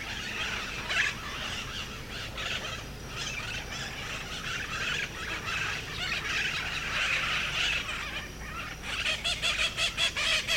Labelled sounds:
White-eyed Parakeet (Psittacara leucophthalmus)
- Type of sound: song